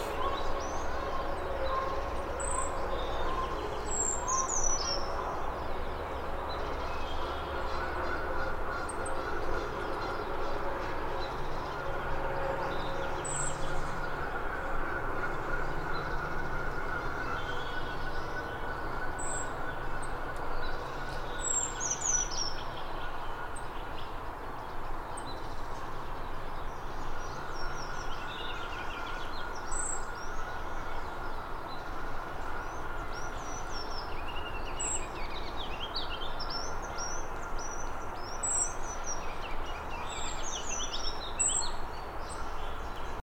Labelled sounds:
Brown Creeper (Certhia americana)